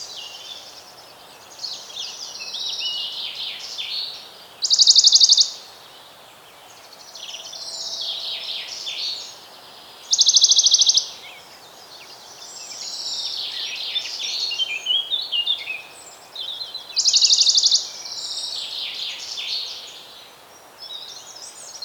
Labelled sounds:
Western Bonelli's Warbler (Phylloscopus bonelli)
- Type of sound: song